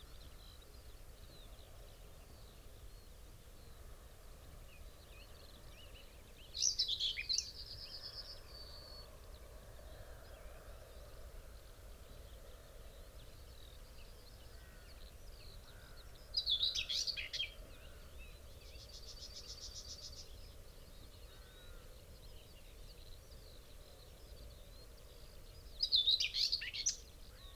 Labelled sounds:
Common Whitethroat (Curruca communis)